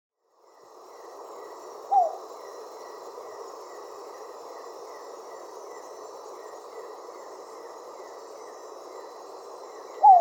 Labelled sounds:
Collared Scops Owl (Otus lettia)
- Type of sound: song
- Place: River trail. Taman Negara, Pahang, Malaysia
- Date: 2014-05-31 20:00